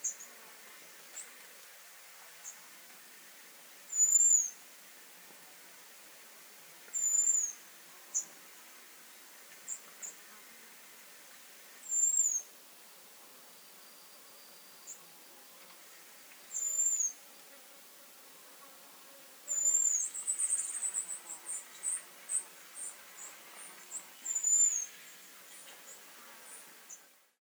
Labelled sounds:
Purplish-mantled Tanager (Iridosornis porphyrocephalus)
- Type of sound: call